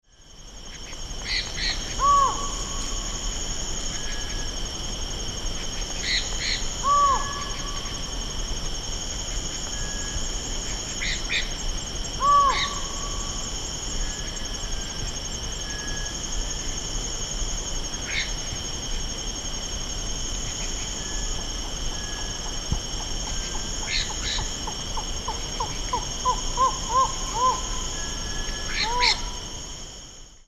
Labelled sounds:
Collared Forest Falcon (Micrastur semitorquatus)
- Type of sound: Song
- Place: Goiatins - Tocantins State, Brazil
- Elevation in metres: 192
- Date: 2010-07-25 18:18